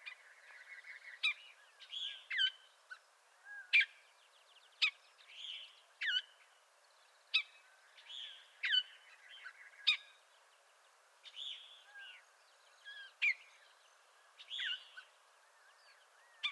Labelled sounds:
Bullock's Oriole (Icterus bullockii)
- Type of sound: dawn calling